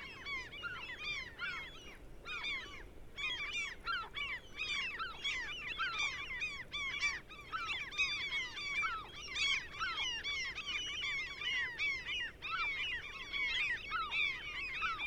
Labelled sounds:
Common Gull (Larus canus)
- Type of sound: flight call